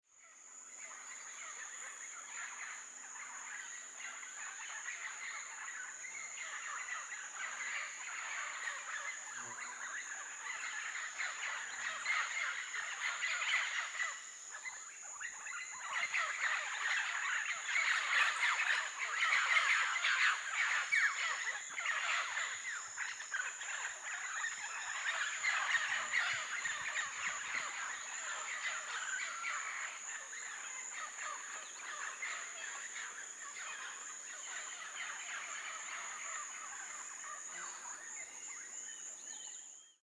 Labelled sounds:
Blue-cheeked Amazon (Amazona dufresniana)
- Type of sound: flight call
- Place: Mana, Laussat, French Guiana
- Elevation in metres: 25
- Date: 2009-08-26